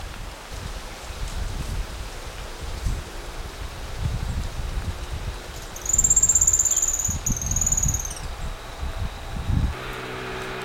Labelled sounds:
Greyish Piculet (Picumnus granadensis)
- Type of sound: song
- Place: Jericó, Antioquia, Colombia
- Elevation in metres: 600
- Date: 2016-02-03 13:00